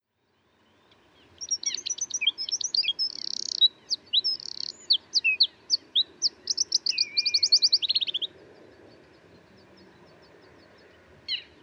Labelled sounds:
Whinchat (Saxicola rubetra)
- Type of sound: song
- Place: Degernäs, Umeå, Västerbottens län, Sweden
- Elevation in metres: 10
- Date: 2022-05-30 20:00